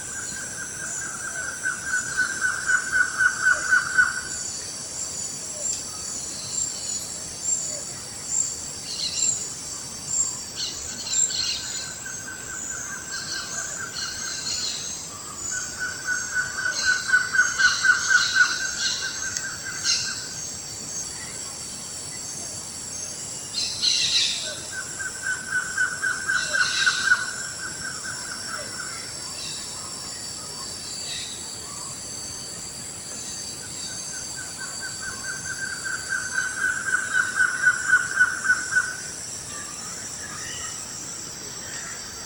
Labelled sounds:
Gartered Trogon (Trogon caligatus)
- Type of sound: song